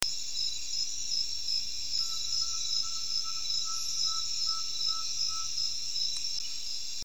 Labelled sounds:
Central American Pygmy Owl (Glaucidium griseiceps)
- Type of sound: song
- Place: Cerro de la Paz, nr. Serrania de los Yariguies, mun. Zapatoca Santande, Colombia
- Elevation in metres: 1000